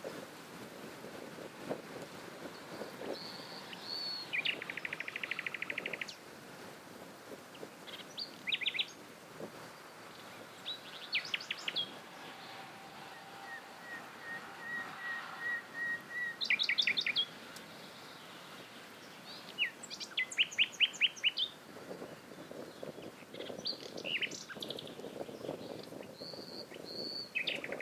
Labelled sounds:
Common Nightingale (Luscinia megarhynchos)
- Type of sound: song